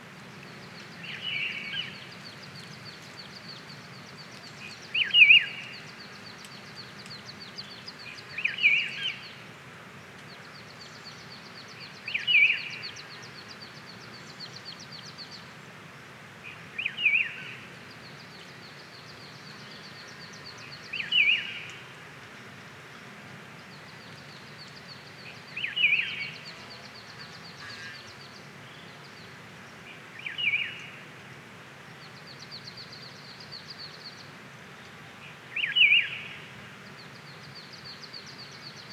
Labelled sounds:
Variegated Laughingthrush (Trochalopteron variegatum)
- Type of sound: song